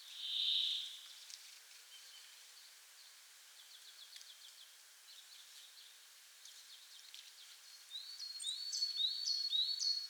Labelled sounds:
Dark-sided Flycatcher (Muscicapa sibirica)
- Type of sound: call